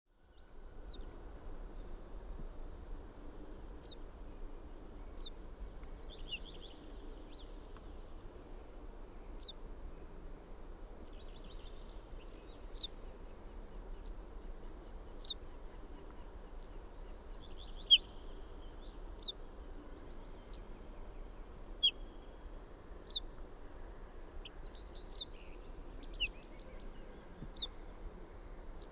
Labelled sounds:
Ortolan Bunting (Emberiza hortulana)
- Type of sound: alarm call
- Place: Piteå Municipality, Norrbottens län, Sweden
- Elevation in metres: 20
- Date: 2019-05-26 20:20